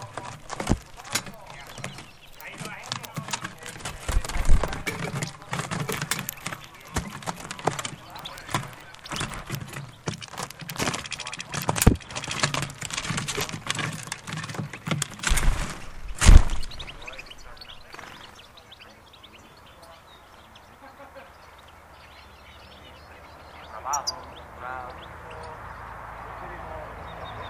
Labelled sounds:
European Goldfinch (Carduelis carduelis)